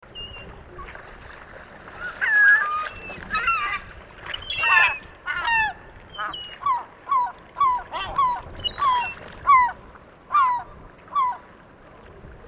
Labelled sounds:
Glaucous Gull (Larus hyperboreus)
- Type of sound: call
- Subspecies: barrovianus
- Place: Cape Nome, Nome Census Area, Alaska, United States
- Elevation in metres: 100
- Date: 2013-05-22 20:30
- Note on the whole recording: natural vocalizations; various calls (including long calls) from a pair of adults at the edge of a small waterhole in the sea ice. The loud, higher pitched and more nasal calls at the end are from Mew Gull